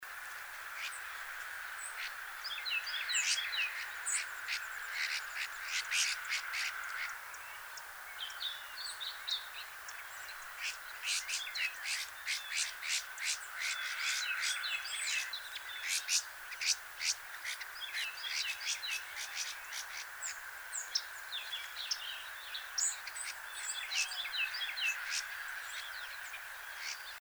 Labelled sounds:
Swamp Sparrow (Melospiza georgiana)
- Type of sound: call
- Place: Lower Moreland (near Huntingdon Valley), Montgomery, Pennsylvania, United States
- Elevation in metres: 40
- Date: 2013-11-16 08:00